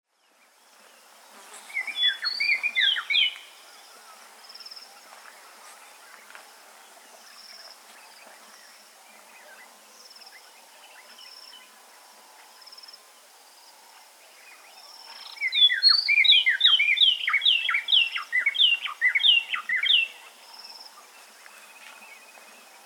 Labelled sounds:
White-browed Robin-Chat (Cossypha heuglini)
- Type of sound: song
- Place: Lake Mburo National Park, Kiruhura, Western Region, Uganda
- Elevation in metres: 1300
- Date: 2015-02-22 17:52